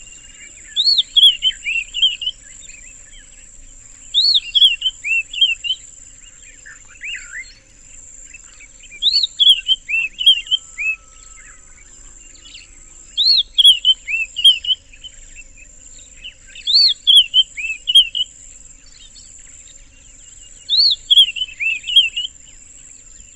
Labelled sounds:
Brown-backed Scrub Robin (Cercotrichas hartlaubi)
- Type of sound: song